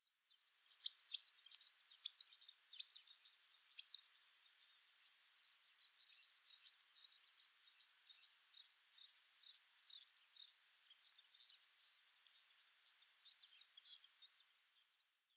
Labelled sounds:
Eastern Yellow Wagtail (Motacilla tschutschensis)
- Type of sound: flight call
- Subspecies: macronyx
- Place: Donkoi, Vientiane Prefecture, Laos
- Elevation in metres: 160
- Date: 2022-11-17 07:30